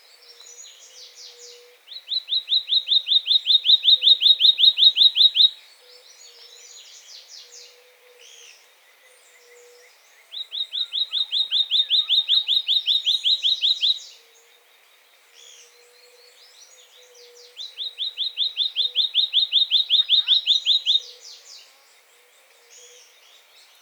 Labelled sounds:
Scrub Greenlet (Hylophilus flavipes)
- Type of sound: song
- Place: Mana Dulce, Cundinamarca, Colombia
- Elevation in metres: 380
- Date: 2020-03-23 08:00